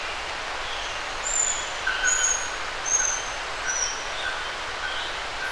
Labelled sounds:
Saw-billed Hermit (Ramphodon naevius)
- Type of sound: song
- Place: Ubatuba - Fazenda Capricornio, Sao Paulo, Brazil
- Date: 2004-08-14 10:00
- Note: ID certainty 90%. (Archiv. tape 336 side B track 13 seq. A)